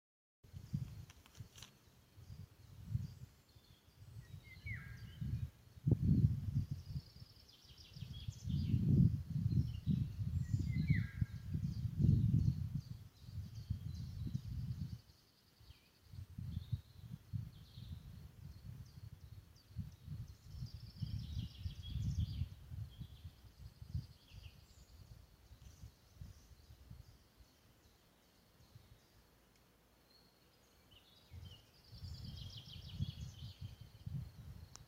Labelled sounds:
Eurasian Golden Oriole (Oriolus oriolus)
- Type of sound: song
- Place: Bibbiena (near Santa Maria del Sasso), Provincia di Arezzo, Toscana, Italy
- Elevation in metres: 500
- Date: 2020-06-12 16:00